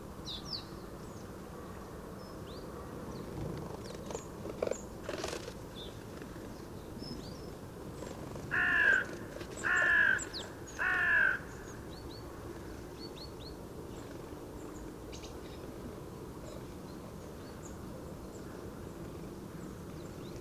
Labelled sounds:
Carrion Crow (Corvus corone)
- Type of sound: call